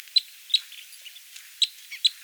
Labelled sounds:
Wilson's Plover (Charadrius wilsonia)
- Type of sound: alarm call, call
- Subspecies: beldingi
- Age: adult
- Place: Salina, Sinaloa, Mexico
- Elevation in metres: 0
- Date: 2020-06-08 08:00